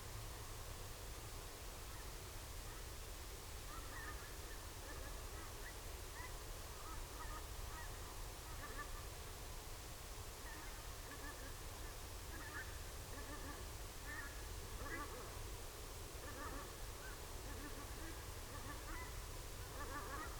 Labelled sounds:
Pink-footed Goose (Anser brachyrhynchus)
- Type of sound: nocturnal flight call